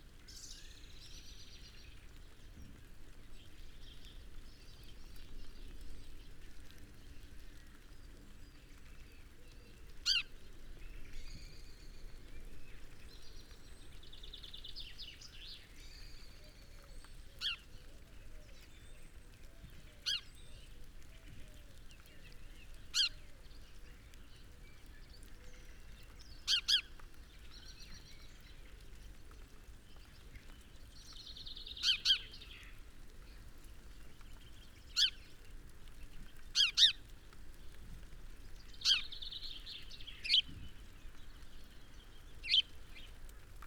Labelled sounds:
Eurasian Tree Sparrow (Passer montanus)
- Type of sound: call